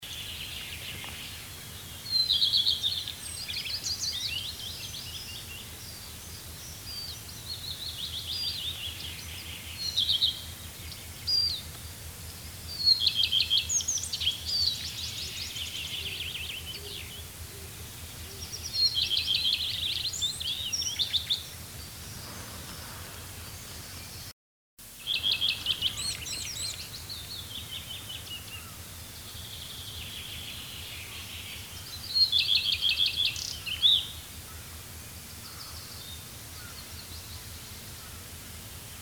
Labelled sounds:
Common Redstart (Phoenicurus phoenicurus)
- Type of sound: song
- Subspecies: phoenicurus
- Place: Hallands Väderö, Sweden
- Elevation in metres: 5
- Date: 2017-05-06 11:45
- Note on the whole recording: In tall beech forest